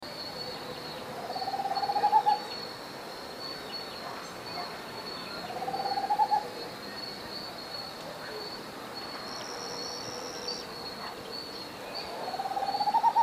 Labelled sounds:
Tropical Screech Owl (Megascops choliba)
- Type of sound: song
- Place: Juiz de Fora, Minas Gerais, Brazil
- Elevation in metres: 700
- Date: 2012-11-03 20:30